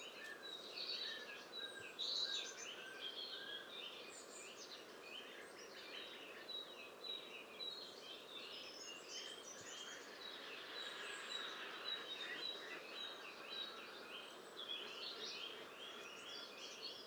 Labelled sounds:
Eurasian Wren (Troglodytes troglodytes)
- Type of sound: song